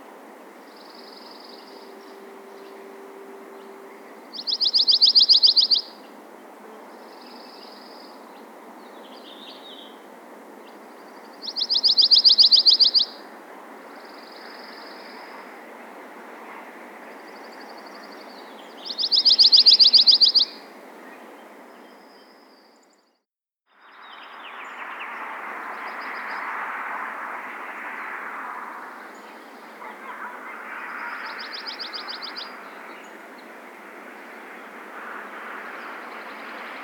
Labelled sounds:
Dark-eyed Junco (Junco hyemalis)
- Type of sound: song